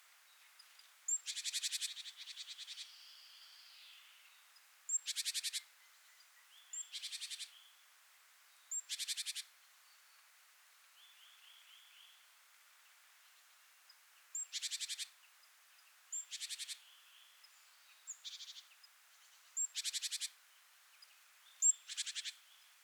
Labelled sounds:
Great Tit (Parus major)
- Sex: female, male
- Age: adult
- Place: Lutowiska (near Stuposiany), Bieszczady County, Podkarpackie, Poland
- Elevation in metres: 700
- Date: 2020-03-14 6:30
- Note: female in background